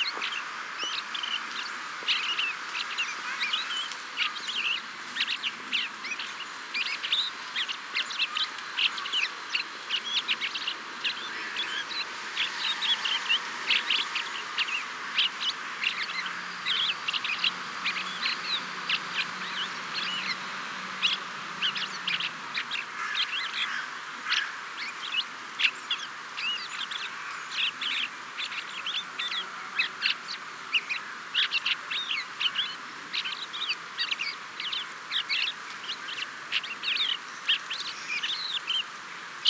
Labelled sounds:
Fieldfare (Turdus pilaris)